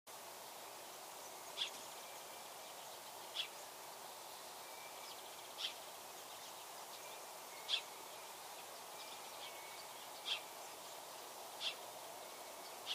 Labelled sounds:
House Sparrow (Passer domesticus)
- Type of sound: alarm call
- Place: universidad pablo olavide, sevilla, andalucía, Spain
- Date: 2016-03-04